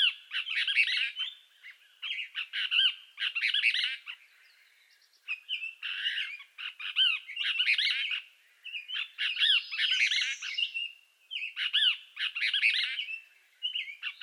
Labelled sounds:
Cassin's Kingbird (Tyrannus vociferans)
- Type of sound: dawn song